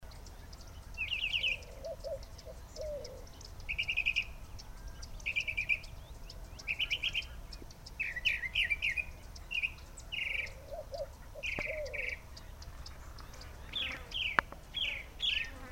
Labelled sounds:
Tropical Mockingbird (Mimus gilvus)
- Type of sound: song
- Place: Laguna Villa Royal, Caserío La Paz, Honduras
- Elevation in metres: 1000
- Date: 2015-11-01 07:00